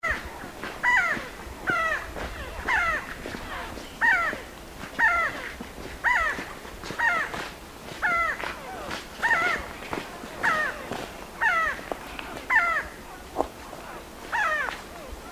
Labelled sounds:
Powerful Woodpecker (Campephilus pollens)
- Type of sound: call
- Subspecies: pollens
- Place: Cabañas San Isidro, Cosanga, Napo, Ecuador
- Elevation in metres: 2000
- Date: 2009-06-15 12:00
- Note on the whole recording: an individual